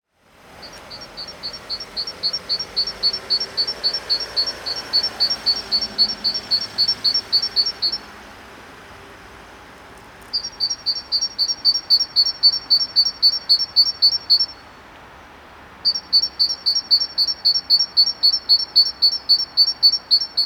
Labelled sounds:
Great Tit (Parus major)
- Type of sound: song
- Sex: male
- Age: adult
- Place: Saintes, Charente-Maritime, Nouvelle-Aquitaine, France
- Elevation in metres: 10
- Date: 2023-01-27 13:50
- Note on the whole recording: Same bird as XC777177. High-pass filtered. sd702 + mkh8070